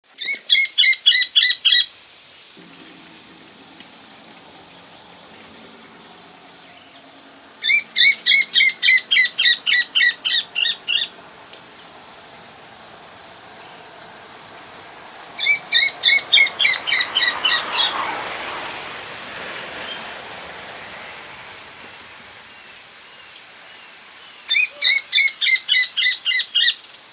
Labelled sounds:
Rusty-backed Spinetail (Cranioleuca vulpina)
- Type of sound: song
- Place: Santa Rita do Novo Destino, Goiás, Chácara Jayrson, Brazil
- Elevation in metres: 500
- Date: 2018-11-15 8:58